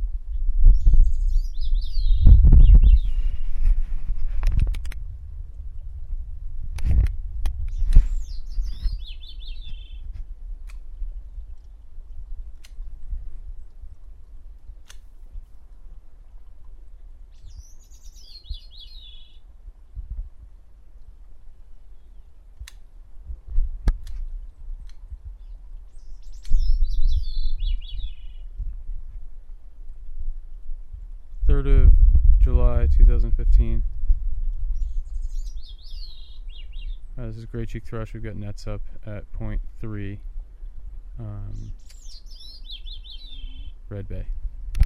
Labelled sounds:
Grey-cheeked Thrush (Catharus minimus)
- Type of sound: song